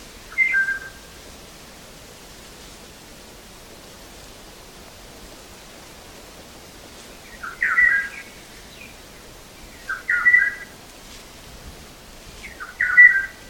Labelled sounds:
Eurasian Golden Oriole (Oriolus oriolus)
- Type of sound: song